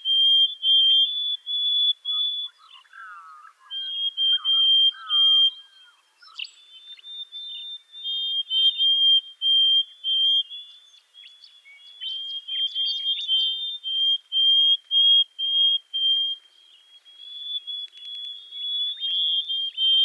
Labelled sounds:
Pied Honeyeater (Certhionyx variegatus)
- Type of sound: song